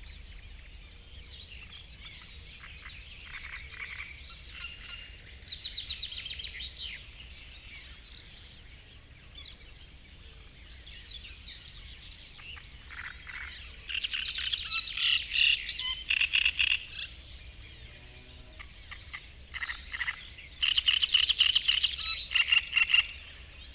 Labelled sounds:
Marsh Frog (Pelophylax ridibundus)
- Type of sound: advertisement call